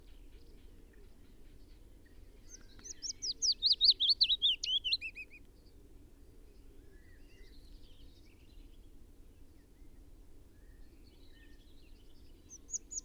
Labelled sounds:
Willow Warbler (Phylloscopus trochilus)
- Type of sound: song
- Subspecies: trochilus
- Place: Ryedale District, (near Helperthorpe), North Yorkshire, England, United Kingdom
- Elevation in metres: 80
- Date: 2019-05-06 07:00